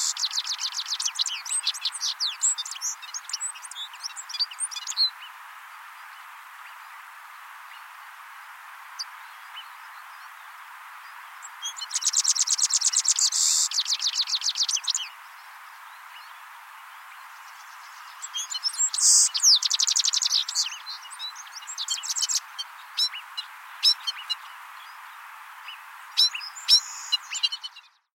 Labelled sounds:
Citril Finch (Carduelis citrinella)